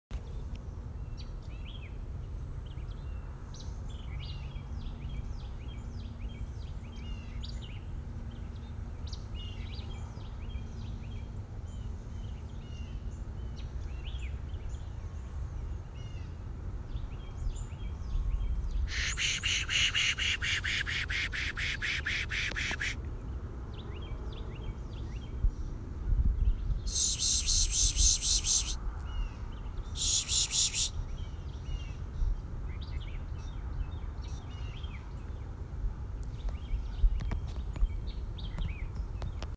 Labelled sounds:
White-eyed Vireo (Vireo griseus)
- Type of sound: song
- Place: Cullinan Park, Sugar Land TX, United States
- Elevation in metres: 20
- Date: 2020-09-12 07:30
- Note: IPhone 7+ with Shenggu SG108 shotgun mic